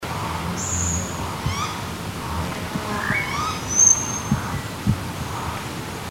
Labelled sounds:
Brown-winged Starling (Aplonis grandis)
- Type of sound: call
- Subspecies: macrura
- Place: Mt Austen, Guadalcanal, Solomon Islands
- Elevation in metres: 360
- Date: 2006-12-12 06:50
- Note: Also unidentified calls. Tape ref. A 125-127